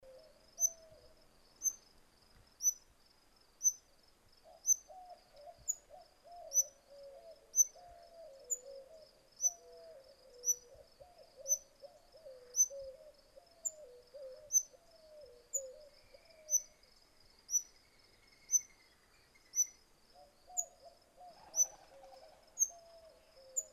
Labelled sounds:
Blue-throated Mountaingem (Lampornis clemenciae)
- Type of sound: song
- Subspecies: bessophilus
- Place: Portal, Arizona, United States
- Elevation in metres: 1400
- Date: 2012-06-11 19:17
- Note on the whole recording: what we call the "seep song"; arguably a series of calls, but it seems like it must have a song-like function